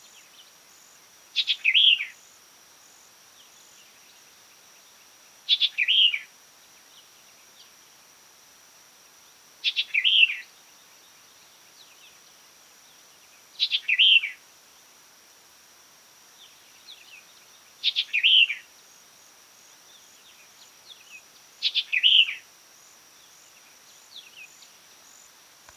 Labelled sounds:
White-eyed Vireo (Vireo griseus)
- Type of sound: song
- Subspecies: maynardi
- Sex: male
- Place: Avon Park Air Force Range, Highlands County, Florida, United States
- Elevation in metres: 20
- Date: 2017-05-19 07:30
- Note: Natural, though shortened, vocalizations Recorded using Nokia Lumia 635 with Audio Recorder HiFi app; edited with Audacity: high-pass filter, noise reduction, and volume amplification Combination of palmetto scrub/pine flatwoods habitat near river, mostly clear skies, wind 0-4mph E, ~26°C